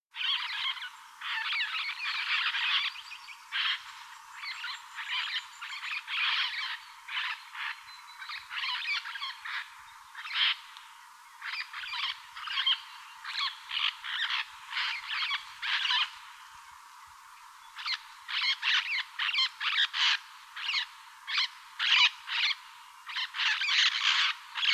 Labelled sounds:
Plum-crowned Parrot (Pionus tumultuosus)
- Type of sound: flight call
- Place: Carpish Tunnel, Huánuco, Peru
- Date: 2008-07-31 08:30
- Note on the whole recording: ID certainty 100%. (Archiv. tape 534 side A track 101 seq. A)